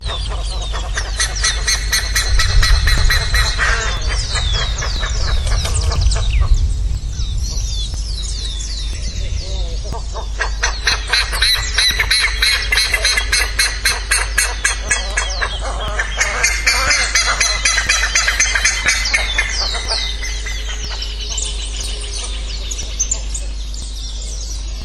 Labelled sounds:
Buff-necked Ibis (Theristicus caudatus)
- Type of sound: song
- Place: Arroyo Mataojo -Salto, Uruguay
- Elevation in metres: 140
- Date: 2012-12-12 08:00